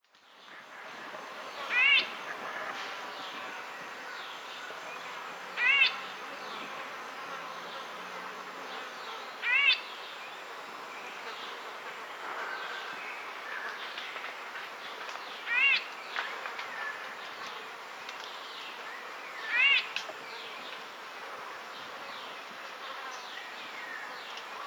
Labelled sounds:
Grey-eyed Bulbul (Iole propinqua)
- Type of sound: call
- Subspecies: propinqua
- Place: Wat Pa Doi Pha Kham, Wiang Kaen District, Chiang Rai, Thailand
- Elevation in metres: 500
- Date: 2023-03-09 18:07